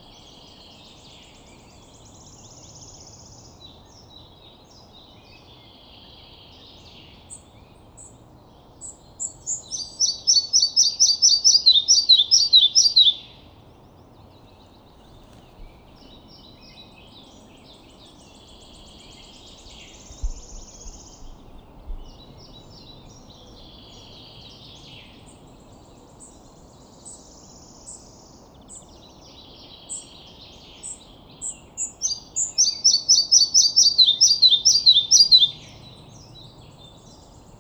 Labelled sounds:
Red-breasted Flycatcher (Ficedula parva)
- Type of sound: song